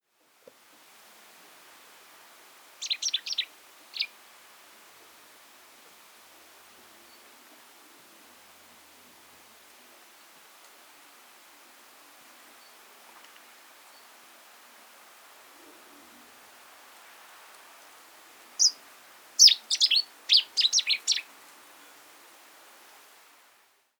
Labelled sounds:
Cetti's Warbler (Cettia cetti)
- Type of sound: song
- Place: Arrondissement d'Arles (near Saintes-Maries-de-la-Mer), Bouches-du-Rhone, Provence-Alpes-Côte d'Azur, France
- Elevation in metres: 0
- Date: 2021-09-13 14:20